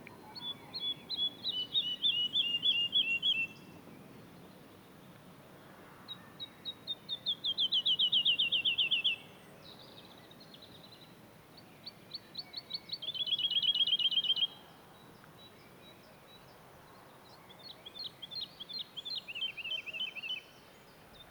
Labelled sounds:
Woodlark (Lullula arborea)
- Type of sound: song